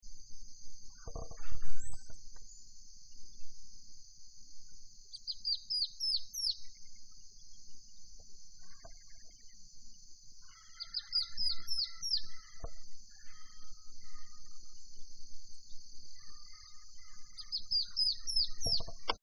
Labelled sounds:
Black-throated Antbird (Myrmophylax atrothorax)
- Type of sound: song
- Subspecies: atrothorax
- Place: Guyane Natural Regional Park (near Roura), French Guiana
- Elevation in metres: 110
- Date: 2023-03-18 07:19